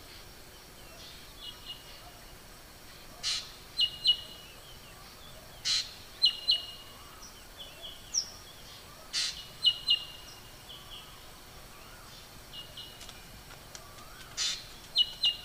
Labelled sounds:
Black Drongo (Dicrurus macrocercus)
- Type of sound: call